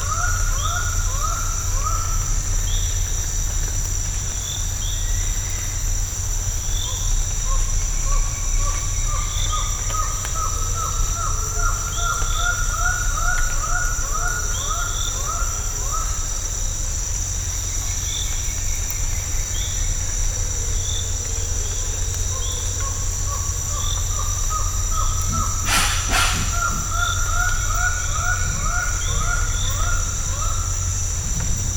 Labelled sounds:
Slaty-backed Forest Falcon (Micrastur mirandollei)
- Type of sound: song